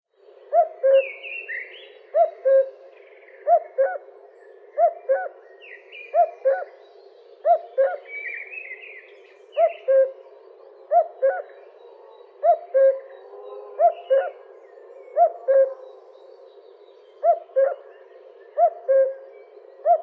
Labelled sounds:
Common Cuckoo (Cuculus canorus)